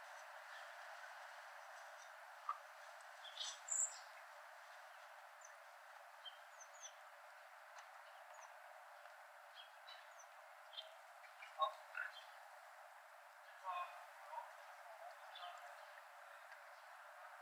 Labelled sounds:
Common Blackbird (Turdus merula)
- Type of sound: call